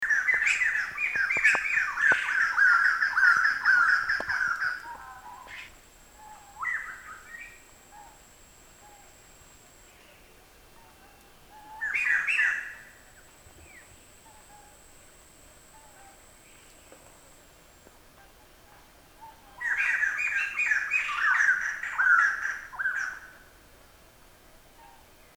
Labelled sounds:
White-crested Laughingthrush (Garrulax leucolophus)
- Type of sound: song
- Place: Cambodia Prey Srorng Community Forest, Oddar Meanchey Province, Cambodia
- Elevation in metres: 60
- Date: 2010-11-18 07:45